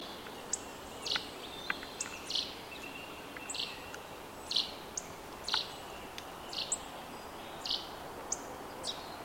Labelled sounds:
Hawfinch (Coccothraustes coccothraustes)
- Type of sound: call
- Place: Kotten, Winterswijk, Gelderland, Netherlands
- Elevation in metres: 40
- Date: 2017-03-26 08:00